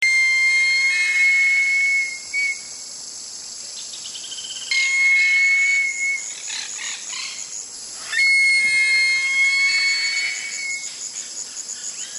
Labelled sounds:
Great Black Hawk (Buteogallus urubitinga)
- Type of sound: alarm call
- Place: Pouso Alegre Lodge, Brazil
- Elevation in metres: 120
- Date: 2019-05-24 14:30